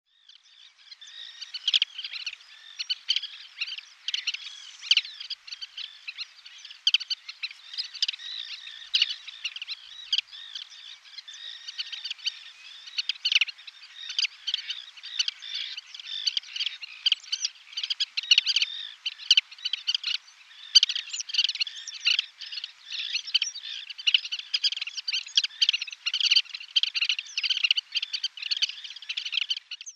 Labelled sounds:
Black-winged Pratincole (Glareola nordmanni)
- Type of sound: song
- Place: Astana, Kazakhstan
- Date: 2007-05-24